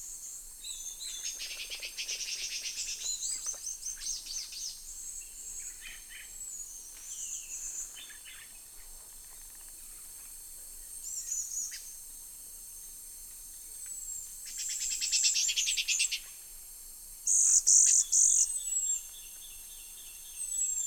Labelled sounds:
Yellow-eyed Black Flycatcher (Melaenornis ardesiacus)